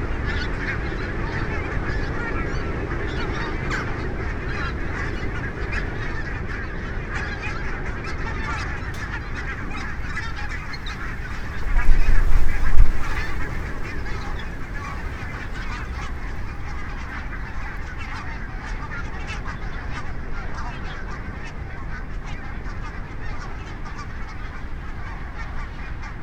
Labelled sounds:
Barnacle Goose (Branta leucopsis)